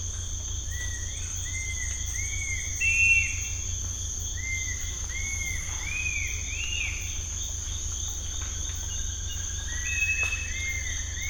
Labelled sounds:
Southern Nightingale-Wren (Microcerculus marginatus)
- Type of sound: song